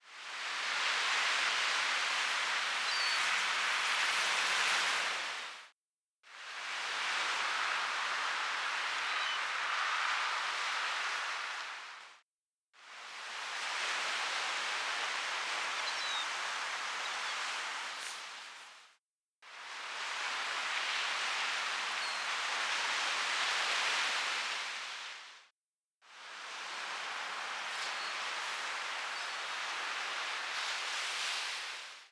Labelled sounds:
Iceland Gull (Larus glaucoides)
- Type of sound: flight call
- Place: Öldugrandi (near Reykjavík), Capital Region, Iceland
- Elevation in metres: 0
- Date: 2020-01-15 14:45
- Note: A few birds flying along the seaside, high pass filter 2000 Hz 12 dB, ZOOM H1n. Intervals shortened